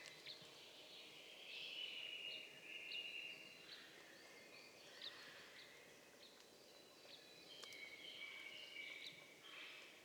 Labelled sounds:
Red Crossbill (Loxia curvirostra)
- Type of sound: flight call
- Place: Grande-Rivière Château, Jura, Bourgogne-Franche-Comté, France
- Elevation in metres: 1100
- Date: 2021-04-05 07:00